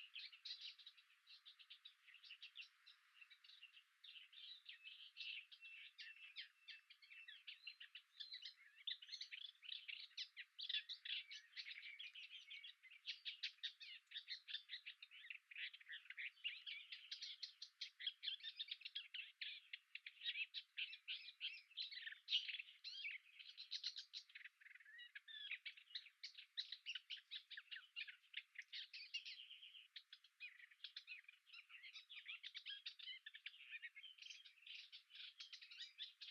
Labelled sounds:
Thick-billed Warbler (Arundinax aedon)
- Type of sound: subsong